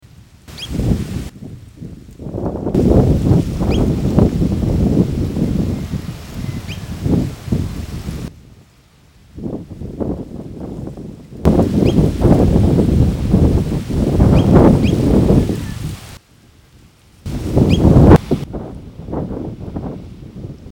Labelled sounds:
Malaysian Plover (Charadrius peronii)
- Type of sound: call
- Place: Dalupiri, Babuyan Islands, Philippines
- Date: 2004-01-04
- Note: contact or alarm calls between pair on beach